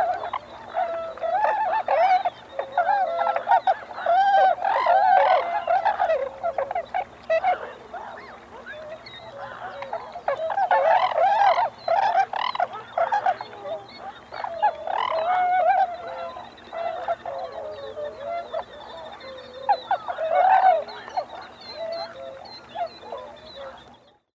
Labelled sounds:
Tundra Swan (Cygnus columbianus)
- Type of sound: call